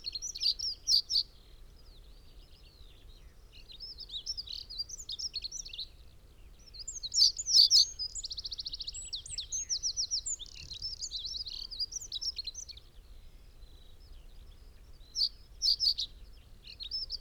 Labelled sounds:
Common Reed Bunting (Emberiza schoeniclus)
- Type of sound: song